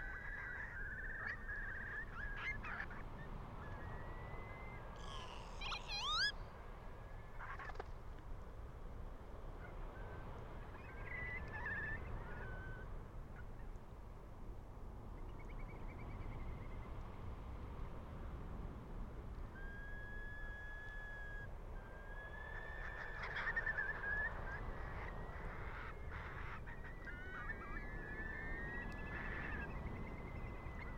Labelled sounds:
Eurasian Whimbrel (Numenius phaeopus)
- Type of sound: call